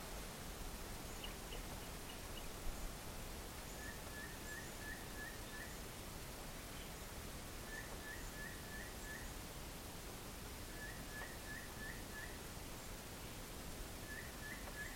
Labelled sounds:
Cape Batis (Batis capensis)
- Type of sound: song
- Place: Camdeboo Local Municipality, Western District, Eastern Cape, South Africa
- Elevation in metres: 900
- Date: 2020-06-26 08:30